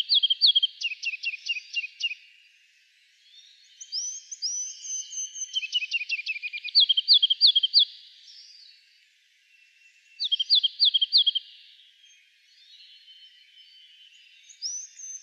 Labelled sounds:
Ruby-crowned Kinglet (Corthylio calendula)
- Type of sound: song